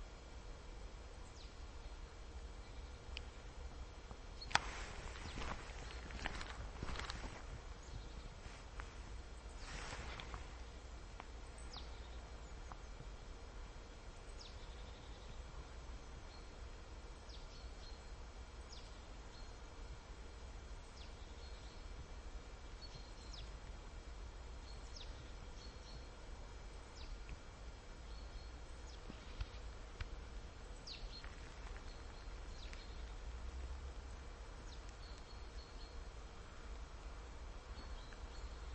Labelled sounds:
Marsh Tit (Poecile palustris)
- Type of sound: call